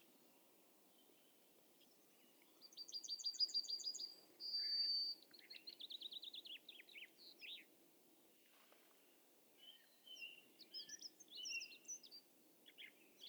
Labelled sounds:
Yellowhammer (Emberiza citrinella)
- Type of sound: song